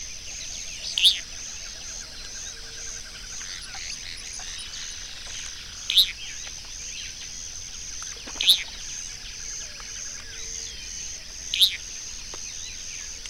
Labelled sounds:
Pied Water Tyrant (Fluvicola pica)
- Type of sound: song
- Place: Canoabo area, Carabobo, Venezuela
- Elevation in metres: 200
- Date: 2002-08-10 06:00
- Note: ID certainty 100%. (Archiv. tape 160 side A track 22 seq. A)